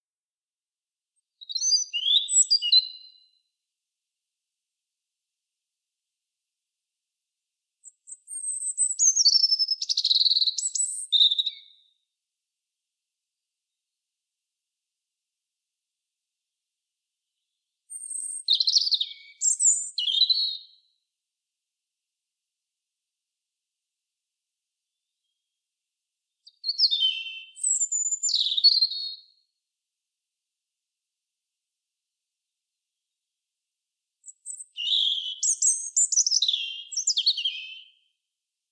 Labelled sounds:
European Robin (Erithacus rubecula)
- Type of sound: song
- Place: Essen-Werden, Ruhrgebiet, Nordrhein-Westfalen, Germany
- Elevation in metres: 90
- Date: 2017-04-09 05:04